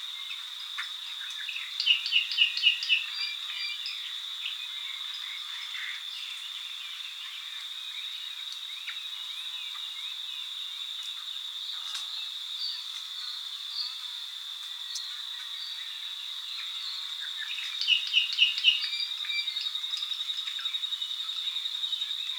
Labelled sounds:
Apapane (Himatione sanguinea)
- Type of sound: song